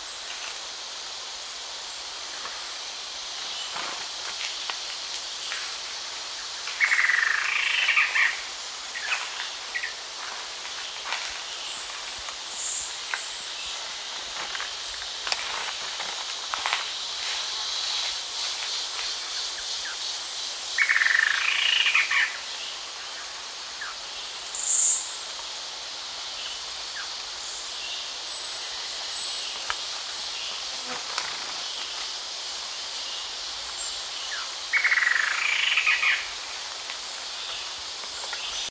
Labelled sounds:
Rusty-winged Antwren (Herpsilochmus frater)
- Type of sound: song